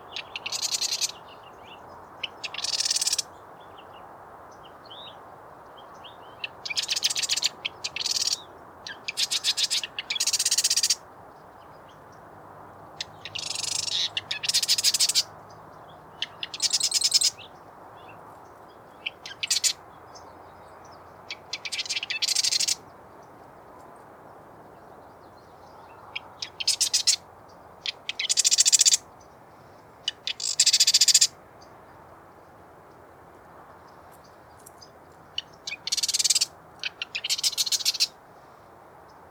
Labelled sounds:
Marsh Wren (Cistothorus palustris)
- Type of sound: song